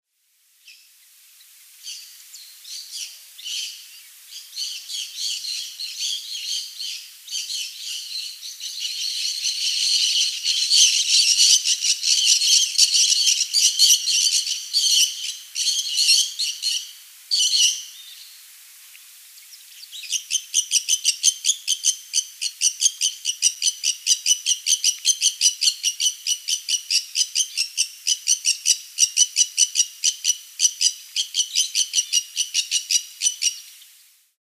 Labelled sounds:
Green-cheeked Parakeet (Pyrrhura molinae)
- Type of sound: call
- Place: Acambuco, Tartagal, Salta, Argentina
- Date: 2005-03-23